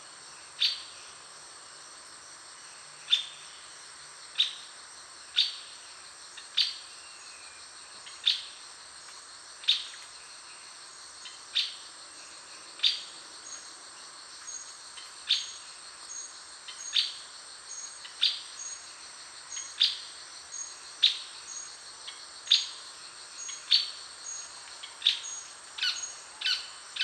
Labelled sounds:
Ochre-bellied Flycatcher (Mionectes oleagineus)
- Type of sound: song